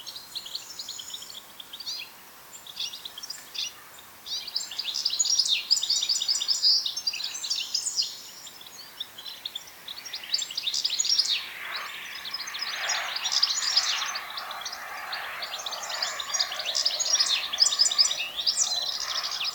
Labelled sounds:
European Goldfinch (Carduelis carduelis)
- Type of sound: song
- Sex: male
- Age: adult
- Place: Viborg, Viborg Municipality, Central Denmark Region, Denmark
- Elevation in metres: 40
- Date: 2020-07-19 20:32